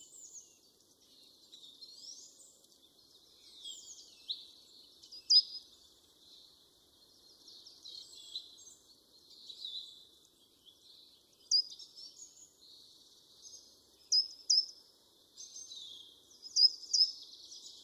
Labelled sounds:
Short-toed Treecreeper (Certhia brachydactyla)